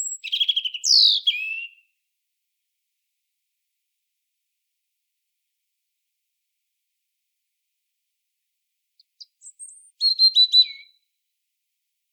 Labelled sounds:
European Robin (Erithacus rubecula)
- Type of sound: song